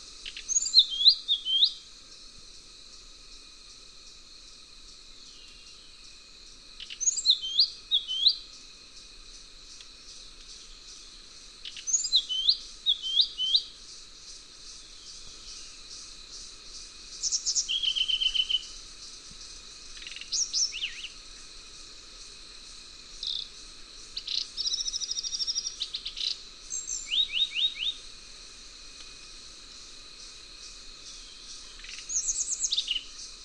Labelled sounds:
Blue-throated Blue Flycatcher (Cyornis rubeculoides)
- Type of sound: song